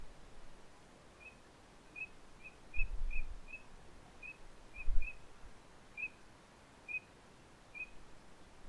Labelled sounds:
Eurasian Teal (Anas crecca)
- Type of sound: nocturnal flight call
- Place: Great Britain (near Langtoft), Lincolnshire, England, United Kingdom
- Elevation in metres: 10
- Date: 2020-03-30 22:35
- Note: Calls uttered while migrating over during the hours of darkness